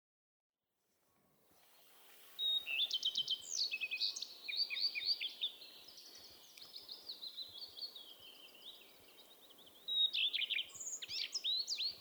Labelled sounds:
Common Redstart (Phoenicurus phoenicurus)
- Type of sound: song
- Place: Tynset, Hedmark, Norway
- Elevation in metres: 950
- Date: 2016-06-22 06:00